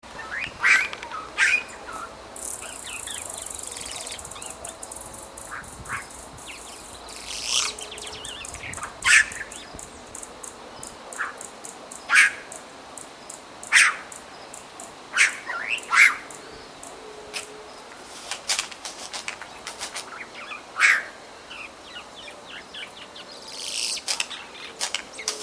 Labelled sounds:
Red-rumped Cacique (Cacicus haemorrhous)
- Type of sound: call, song
- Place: Campo Mourão, Paraná, Brazil
- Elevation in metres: 650
- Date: 2017-05-28 09:00